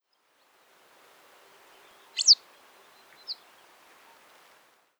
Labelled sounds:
Western Yellow Wagtail (Motacilla flava)
- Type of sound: flight call
- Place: Kabli Bird Observatory, Estonia
- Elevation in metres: 10
- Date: 2021-09-23 08:00